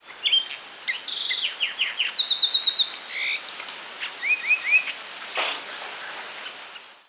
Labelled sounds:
Epaulet Oriole (Icterus cayanensis)
- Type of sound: song
- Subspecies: chrysocephalus
- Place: Arutam community, Ecuador
- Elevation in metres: 950
- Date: 2015-02-13 13:00
- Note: Sennheiser ME66 + K6 + FEL 3.5 MX + Sony PCM-M10; low-cut filter (1000Hz, 6dB) and fade in/out with Audacity